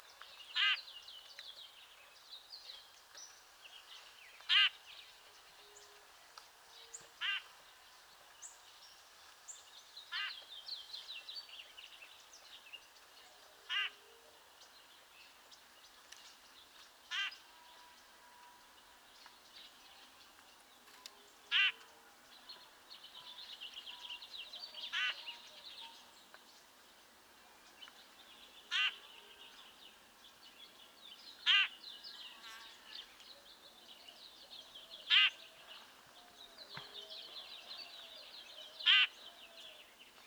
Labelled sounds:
Black-vented Oriole (Icterus wagleri)
- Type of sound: song
- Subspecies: wagleri
- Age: adult
- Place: San Pablo Etla, San Pablo Etla, Oaxaca, Mexico
- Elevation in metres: 1700
- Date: 2021-04-02 09:30